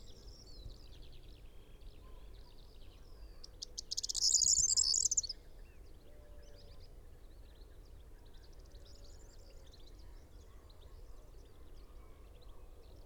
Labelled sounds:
Corn Bunting (Emberiza calandra)
- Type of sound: song